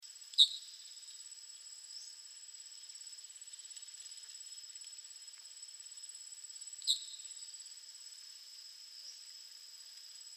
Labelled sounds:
Chalk-browed Mockingbird (Mimus saturninus)
- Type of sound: call
- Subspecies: frater
- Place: Barba Azul Nature Reserve, Beni, Bolivia
- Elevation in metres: 150
- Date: 2021-11-12 08:13